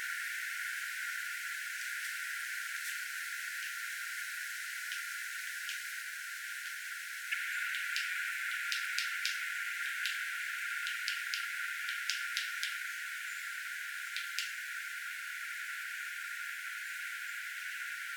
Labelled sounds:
Eurasian Nuthatch (Sitta europaea)
- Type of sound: splits wood nut (córylus avellána) on oak crust